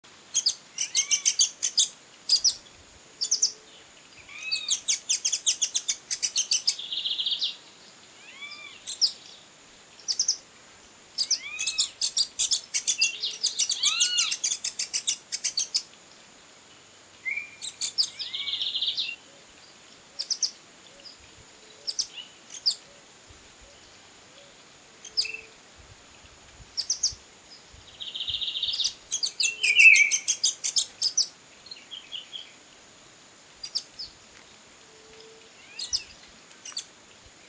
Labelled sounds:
Horned Sungem (Heliactin bilophus)
- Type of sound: song
- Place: Santa Rita do Novo Destino, Goiás, Chácara Jayrson, Brazil
- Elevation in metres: 500
- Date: 2018-01-27 10:13